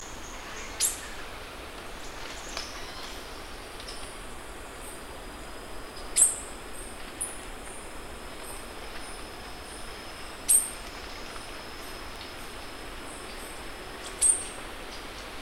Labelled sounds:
Grey-headed Tanager (Eucometis penicillata)
- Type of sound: call
- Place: Cerro de Paja, Carabobo, Venezuela
- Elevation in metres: 1200
- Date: 2002-08-09 09:00
- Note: ID certainty 100%. (Archiv. tape 160 side A track 9 seq. A)